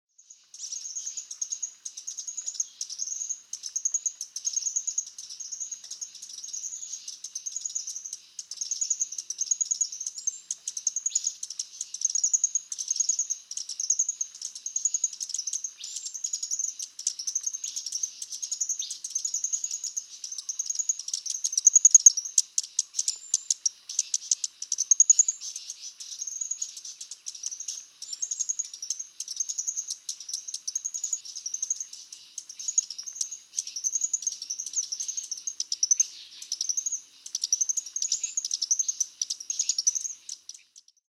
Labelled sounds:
Fire-breasted Flowerpecker (Dicaeum ignipectus)
- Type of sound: call
- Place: Bishop trail area. Fraser's Hill (Bukit Fraser), Pahang, Malaysia
- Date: 2014-05-28 16:30